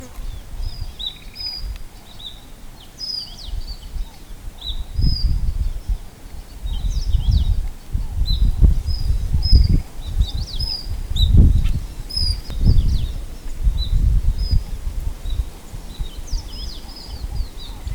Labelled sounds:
Arnot's Chat (Myrmecocichla arnotti)
- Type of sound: call
- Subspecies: arnotti
- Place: Masuku Lodge, Choma, Southern, Zambia
- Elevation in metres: 1200
- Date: 2013-03-05 11:00